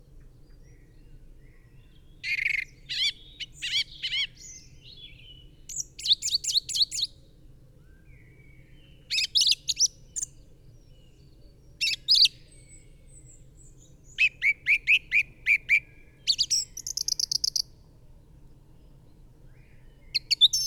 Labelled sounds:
Song Thrush (Turdus philomelos)
- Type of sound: song
- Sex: male
- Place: Ryedale District (near Helperthorpe), North Yorkshire, England, United Kingdom
- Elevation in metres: 80
- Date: 2014-03-12 06:07